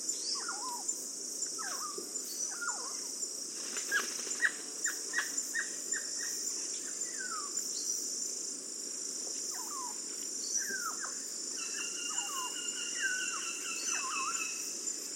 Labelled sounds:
Dusky Friarbird (Philemon fuscicapillus)
- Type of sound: call
- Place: Morotai Timur, Kabupaten Pulau Morotai, Maluku Utara, Indonesia
- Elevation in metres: 240
- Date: 2017-07-11 15:30